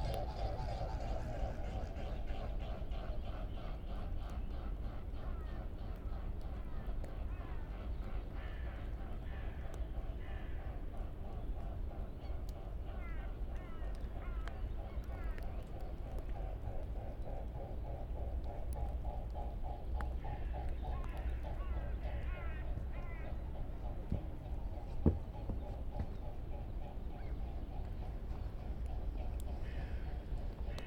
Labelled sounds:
Mute Swan (Cygnus olor)
- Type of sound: Wingbeats